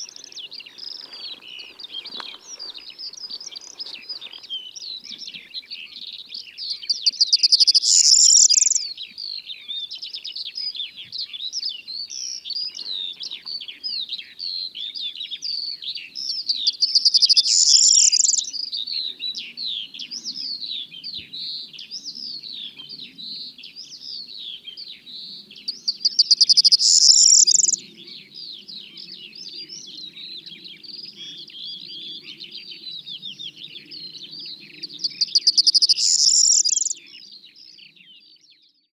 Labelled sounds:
Corn Bunting (Emberiza calandra)
- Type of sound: song